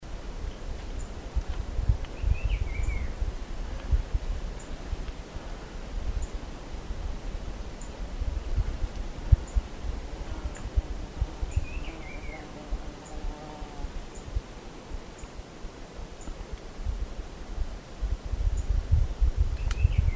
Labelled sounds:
Black-billed Peppershrike (Cyclarhis nigrirostris)
- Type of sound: song
- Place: Reserva Natural Mesenia - Paramillo, Colombia
- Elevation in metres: 2200
- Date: 2012-02-15 06:36